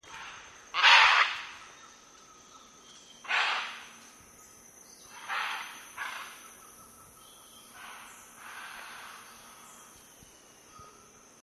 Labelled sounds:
Scarlet Macaw (Ara macao)
- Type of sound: flight call
- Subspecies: macao
- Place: Costa Rica Carara NP, Puntarenas Prov., Costa Rica
- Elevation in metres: 15
- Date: 2010-02-06 08:07